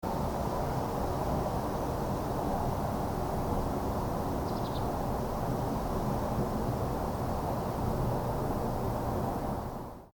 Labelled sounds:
White Wagtail (Motacilla alba)
- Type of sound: nocturnal flight call
- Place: Helsinki, Helsinki, Uusimaa, Finland
- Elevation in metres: 40
- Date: 2020-09-19 05:54